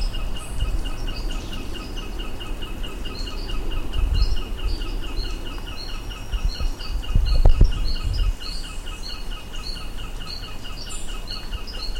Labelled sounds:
El Oro Tapaculo (Scytalopus robbinsi)
- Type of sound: song